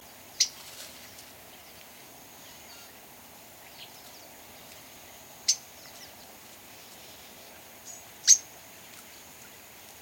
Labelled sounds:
Savi's Warbler (Locustella luscinioides)
- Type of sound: call
- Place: Jahara pool reserve, Kuwait
- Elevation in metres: 0
- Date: 2008-04-04 07:00